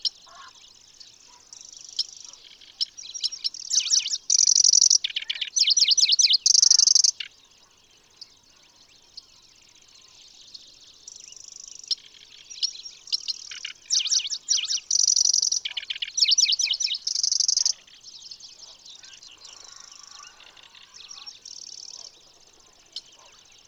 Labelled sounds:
Pallas's Grasshopper Warbler (Helopsaltes certhiola)
- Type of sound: song